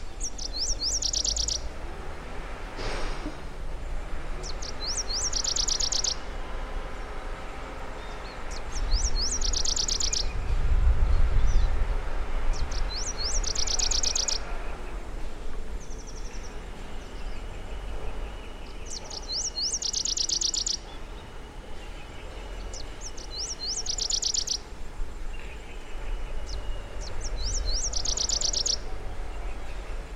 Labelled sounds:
Grey-breasted Prinia (Prinia hodgsonii)
- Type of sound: song
- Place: ICRISAT, Telangana, India
- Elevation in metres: 550
- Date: 2019-07-16 08:30